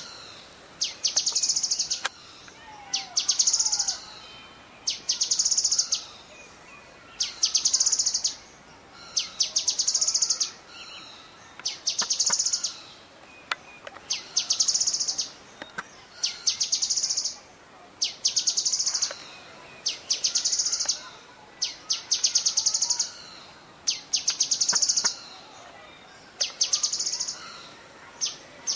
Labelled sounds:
Grey-headed Canary-flycatcher (Culicicapa ceylonensis)
- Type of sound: call